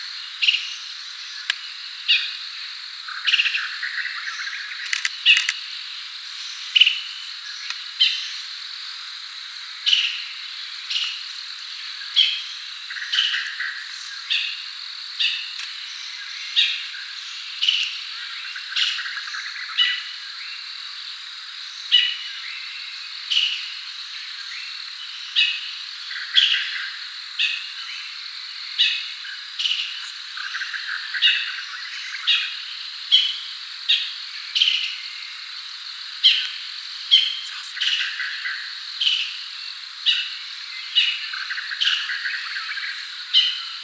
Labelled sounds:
Yellow-streaked Greenbul (Phyllastrephus flavostriatus)
- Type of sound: call
- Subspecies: uzungwensis
- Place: Vikongwa camp and general area, Ndundulu, Udzungwa Mts, Tanzania
- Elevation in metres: 1385
- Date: 2018-11-02 08:02
- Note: Volume increase and high pass filter applied using Audacity. Camera shutter can also be heard